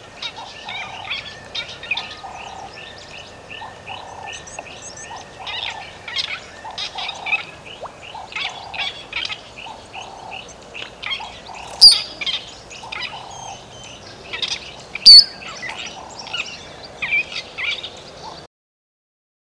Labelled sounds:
Three-banded Plover (Charadrius tricollaris)
- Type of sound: call